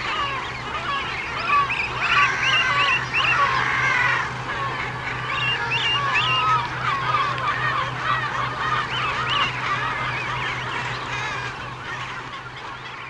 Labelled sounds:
Common Murre (Uria aalge)